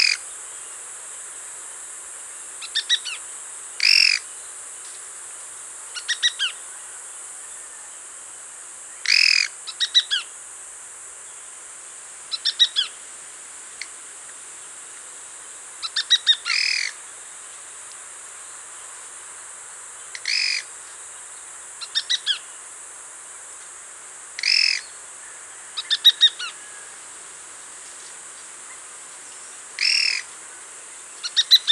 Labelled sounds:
White-whiskered Spinetail (Synallaxis candei)
- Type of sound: song